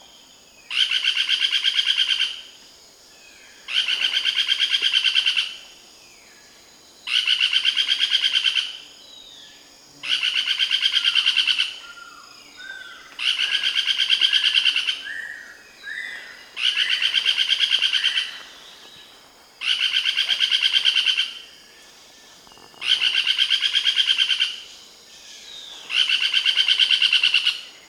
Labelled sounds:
Para Foliage-gleaner (Automolus paraensis)
- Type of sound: call